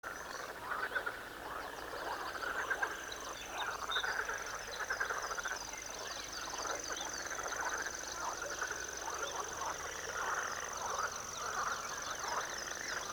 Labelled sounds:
Common Grasshopper Warbler (Locustella naevia)
- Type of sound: song
- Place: Novoe Arlanovo, Yalchiksky District, Chuvashia Republic, Russian Federation
- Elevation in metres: 130
- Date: 2023-06-17 23:00